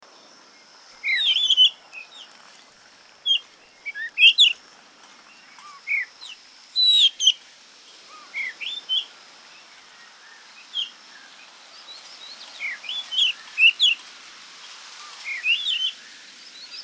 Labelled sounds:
Rufous-necked Laughingthrush (Pterorhinus ruficollis)
- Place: Yongkola, Bhutan
- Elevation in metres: 1600
- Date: 2023-04-26 17:35
- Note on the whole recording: Minor editing to delete transients and low pitch noise